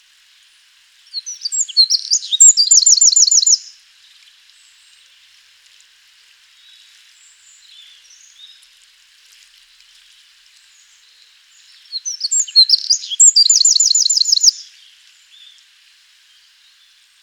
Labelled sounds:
Eurasian Wren (Troglodytes troglodytes)
- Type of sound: song
- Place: Toulouse, Haute-Garonne, Occitanie, France
- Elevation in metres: 140
- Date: 2018-03-28 10:33